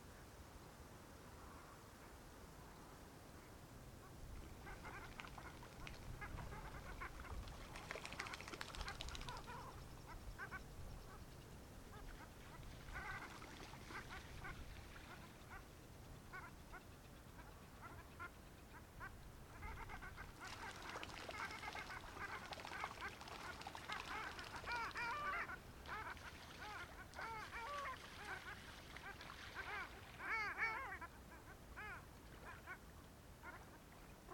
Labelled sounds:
Long-tailed Duck (Clangula hyemalis)
- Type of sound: call